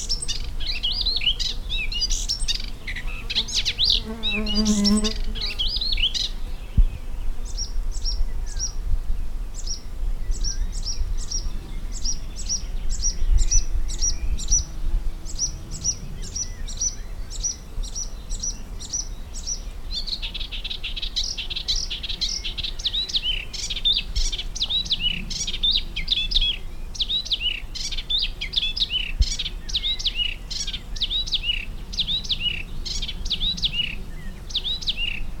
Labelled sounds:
Melodious Warbler (Hippolais polyglotta)
- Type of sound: song